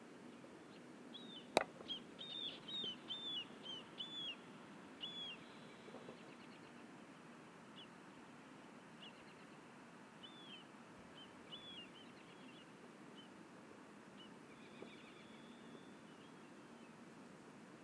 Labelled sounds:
Marbled Murrelet (Brachyramphus marmoratus)
- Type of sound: flight call
- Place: Redwood National and State Parks (near Orick), Humboldt County, California, United States
- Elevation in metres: 50
- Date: 2015-04-01 06:25
- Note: This 18 second recording captures a moderately close flyby of at least two Marbled Murrelets. This recording was made with an iPhone 5s with a Sennheiser shotgun microphone and Røde Rec application. This recording has not been edited in any manner. but is a cut of a 10 minute recording